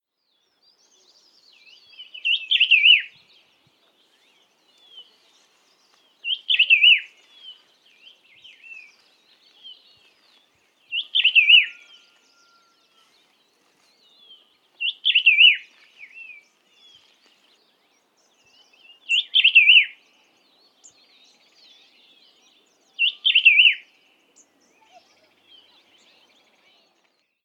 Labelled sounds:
Black-faced Laughingthrush (Trochalopteron affine)
- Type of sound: call
- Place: Phadamchen, East Sikkim, Sikkim, India
- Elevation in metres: 3600
- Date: 2022-04-28 09:30